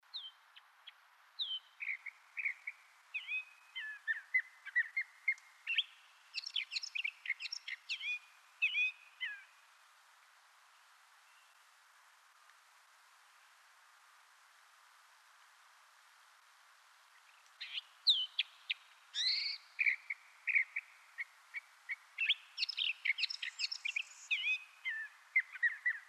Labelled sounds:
California Thrasher (Toxostoma redivivum)
- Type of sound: song
- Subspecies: redivivum
- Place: Old Mission Dam, San Diego River, San Diego County, United States
- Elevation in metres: 200
- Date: 2001-01-10 08:50
- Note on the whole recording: counter-singing with another on the other side of a chaparral canyon